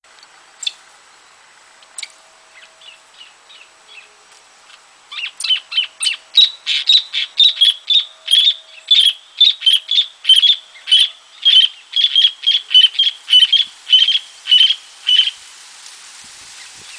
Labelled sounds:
Orange-breasted Thornbird (Phacellodomus ferrugineigula)
- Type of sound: call, song
- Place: Salvador do Sul, Rio Grande do Sul, Brazil
- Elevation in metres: 500
- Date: 2012-07-12 14:07